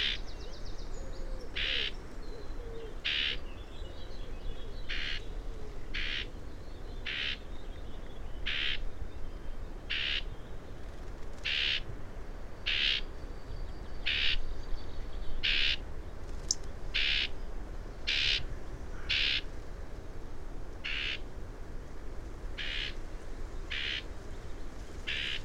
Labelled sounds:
Common Whitethroat (Curruca communis)